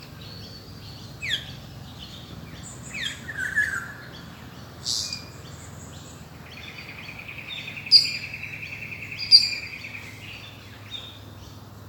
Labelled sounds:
Australasian Figbird (Sphecotheres vieilloti)
- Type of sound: call
- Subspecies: vieilloti
- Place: Aspley, Brisbane City, Queensland, Australia
- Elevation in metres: 30
- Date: 2020-07-29 12:48